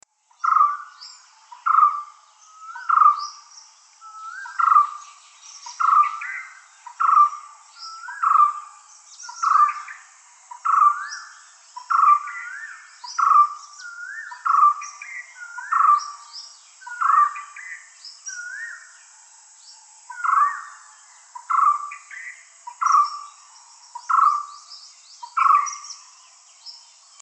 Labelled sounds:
White-cheeked Barbet (Psilopogon viridis)
- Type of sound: call, song
- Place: Aldona, North Goa, Goa, India
- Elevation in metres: 0
- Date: 2012-04-18 07:48